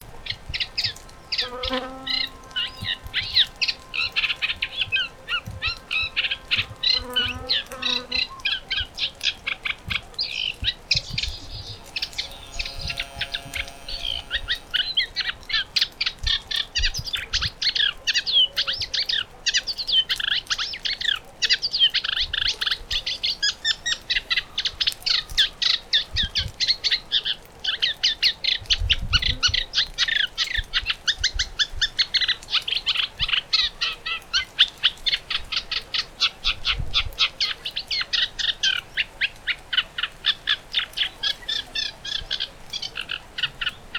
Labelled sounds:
Eurasian Reed Warbler (Acrocephalus scirpaceus)
- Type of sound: song
- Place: Broadland, Norfolk, England, United Kingdom
- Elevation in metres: 0
- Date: 2017-04-17 07:30